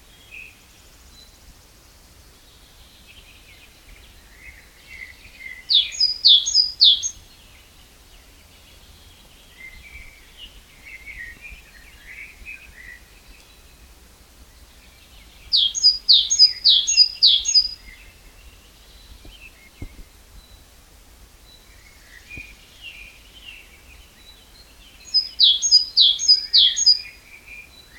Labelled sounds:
Great Tit (Parus major)
- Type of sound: song